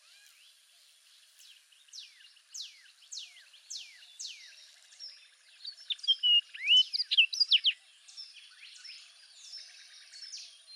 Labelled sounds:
Orchard Oriole (Icterus spurius)
- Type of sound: song